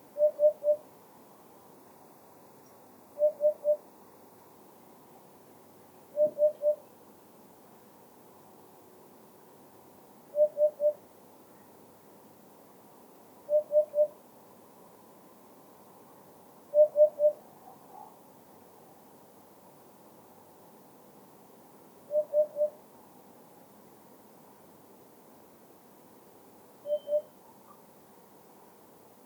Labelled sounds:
Eurasian Hoopoe (Upupa epops)
- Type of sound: song